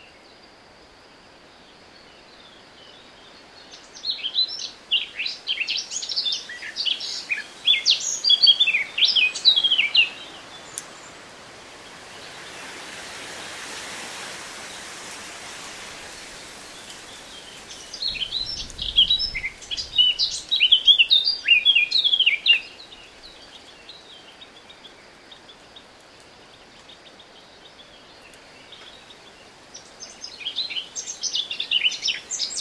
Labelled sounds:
Eurasian Blackcap (Sylvia atricapilla)
- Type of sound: song